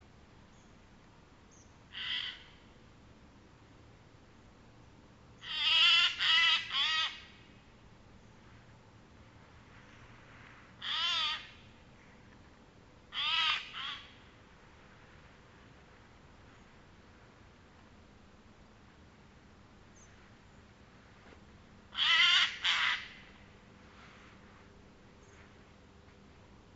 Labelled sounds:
Eurasian Jay (Garrulus glandarius)
- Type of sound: alarm call, call
- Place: Urzhumskoye lesnichestvo, Zvenigovsky District, Mari El Republic, Russian Federation
- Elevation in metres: 70
- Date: 2013-08-24 08:00